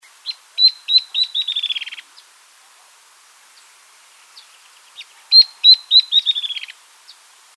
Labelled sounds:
Line-cheeked Spinetail (Cranioleuca antisiensis)
- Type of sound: song
- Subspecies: baroni
- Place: Cajamarca-Celendin road, Cajamarca, Peru
- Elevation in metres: 3400
- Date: 2002-10-07 07:00